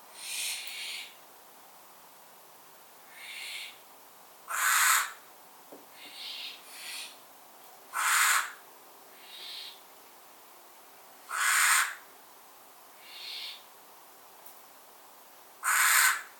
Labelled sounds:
Western Barn Owl (Tyto alba)